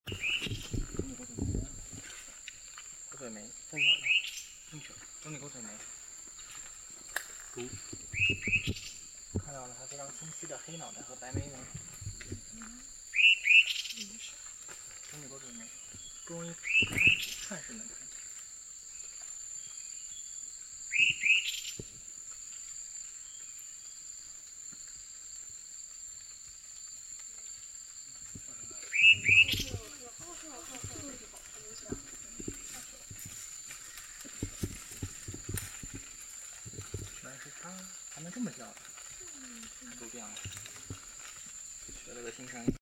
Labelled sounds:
Streak-breasted Scimitar Babbler (Pomatorhinus ruficollis)
- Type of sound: call
- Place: Wuyuan county, Shangrao, Jiangxi, China
- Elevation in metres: 80
- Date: 2021-06-19 10:00